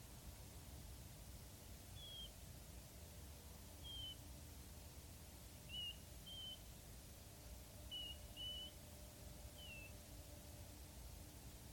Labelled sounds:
European Golden Plover (Pluvialis apricaria)
- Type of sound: nocturnal flight call
- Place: Heilbronn (near Leingarten), Stuttgart, Baden-Württemberg, Germany
- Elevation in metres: 170
- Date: 2021-11-09 01:00